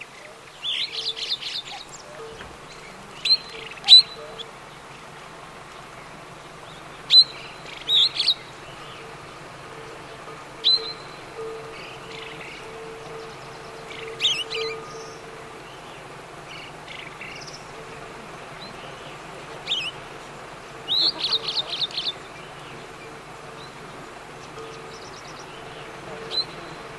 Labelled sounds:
Streaked Rosefinch (Carpodacus rubicilloides)